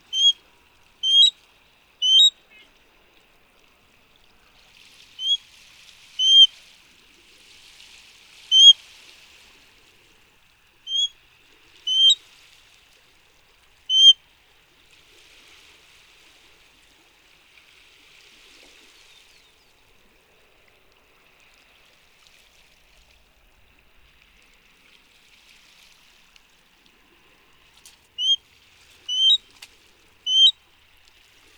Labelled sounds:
Magellanic Oystercatcher (Haematopus leucopodus)
- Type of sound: call